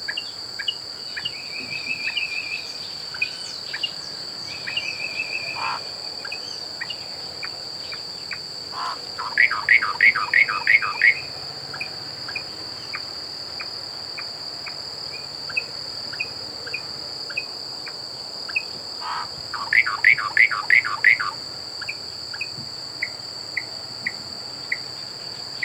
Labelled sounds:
Greater Swamp Warbler (Acrocephalus rufescens)
- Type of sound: song